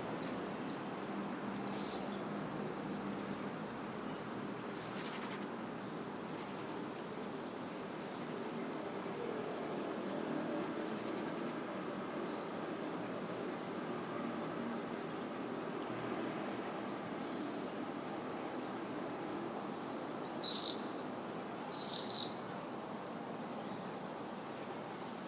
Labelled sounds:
Common Swift (Apus apus)
- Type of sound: call